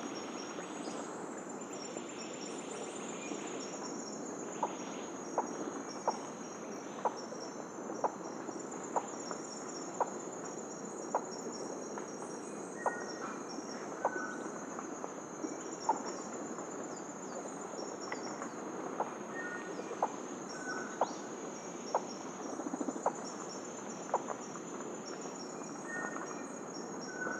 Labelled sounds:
Chestnut-breasted Malkoha (Phaenicophaeus curvirostris)